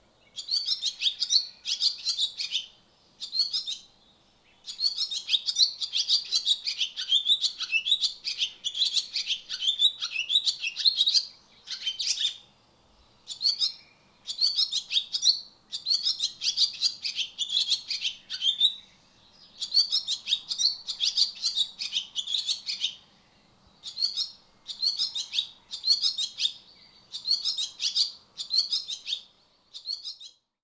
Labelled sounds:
Barn Swallow (Hirundo rustica)
- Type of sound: song